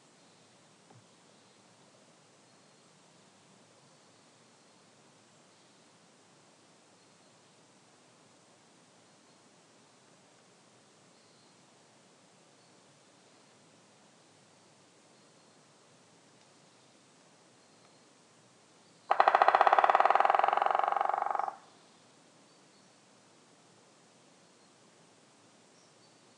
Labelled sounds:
White-backed Woodpecker (Dendrocopos leucotos)
- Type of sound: drumming